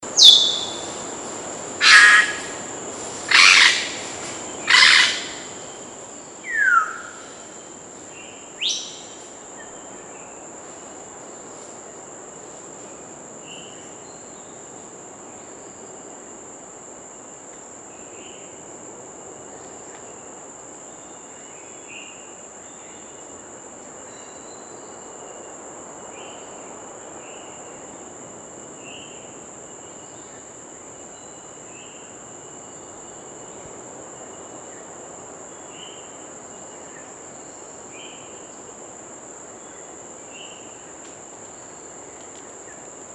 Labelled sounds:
Grey Parrot (Psittacus erithacus)
- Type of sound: call
- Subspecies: erithacus
- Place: Pagué, Príncipe, Sao Tome
- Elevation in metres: 70
- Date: 2016-07-03 13:55